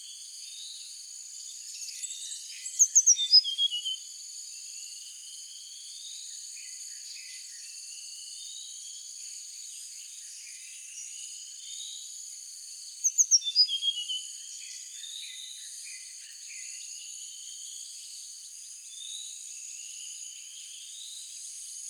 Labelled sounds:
Indochinese Blue Flycatcher (Cyornis sumatrensis)
- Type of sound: song